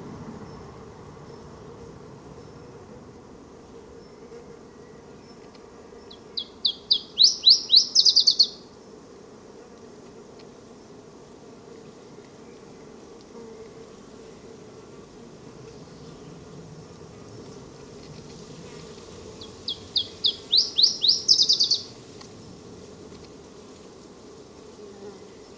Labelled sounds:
Iberian Chiffchaff (Phylloscopus ibericus)
- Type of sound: song